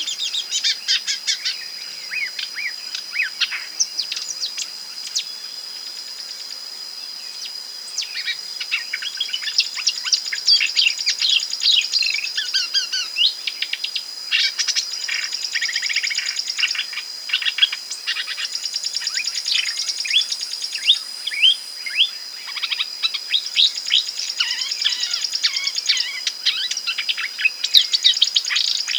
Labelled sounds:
Marsh Warbler (Acrocephalus palustris)
- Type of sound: song